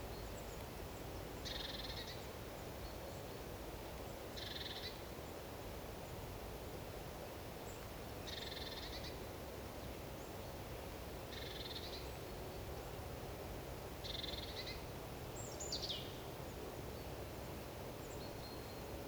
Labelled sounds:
Great Tit (Parus major)
- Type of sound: call